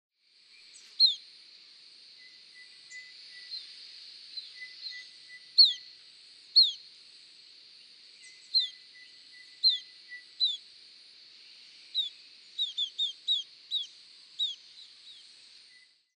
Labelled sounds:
Red-backed Mannikin (Spermestes nigriceps)
- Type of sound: call
- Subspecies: nigriceps
- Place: Amani nature reserve, Tanga, Tanzania
- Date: 2019-11-04 11:30